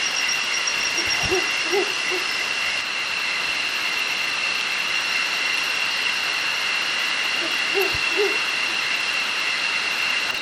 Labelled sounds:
Mottled Owl (Strix virgata)
- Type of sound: song
- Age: adult
- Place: Brasília, Distrito Federal, Brazil
- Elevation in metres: 1000
- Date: 2020-12-16 23:38